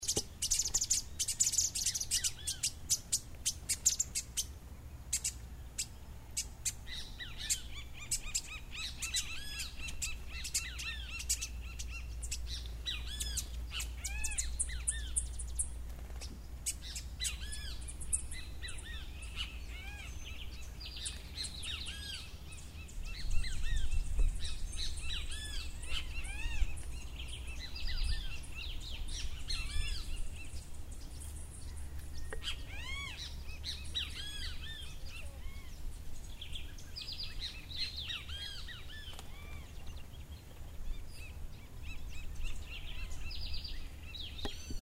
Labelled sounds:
Blue-necked Tanager (Stilpnia cyanicollis)
- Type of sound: call, song
- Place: Copacabana, Antioquia, Colombia
- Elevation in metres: 2000
- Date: 2016-01-28 09:40
- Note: Dos individuos